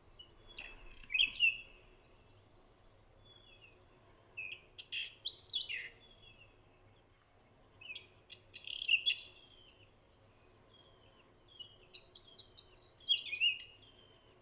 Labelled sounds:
Whinchat (Saxicola rubetra)
- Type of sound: song